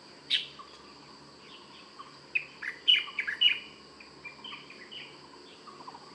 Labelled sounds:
Styan's Bulbul (Pycnonotus taivanus)
- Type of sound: song
- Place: Beinan Cultural Park, Taiwan
- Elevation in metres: 50
- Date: 2020-04-23 06:30